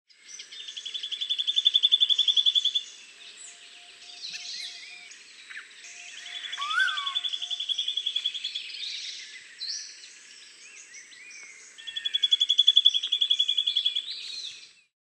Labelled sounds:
Trilling Gnatwren (Ramphocaenus melanurus)